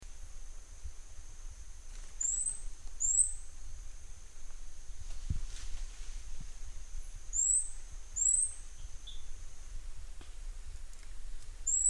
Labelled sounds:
Orange-breasted Fruiteater (Pipreola jucunda)
- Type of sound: call
- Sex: male
- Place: Forest patch near 23 de Junio, Pichincha, Ecuador
- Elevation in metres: 1620
- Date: 2012-07-08 11:11
- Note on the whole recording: Vocalizations from two males chasing each other and pursuing a female